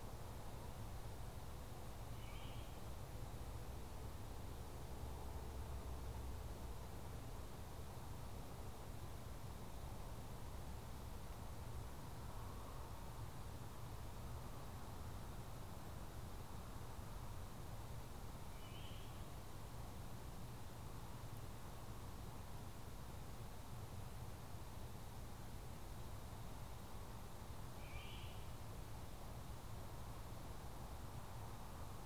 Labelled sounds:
Great Horned Owl (Bubo virginianus)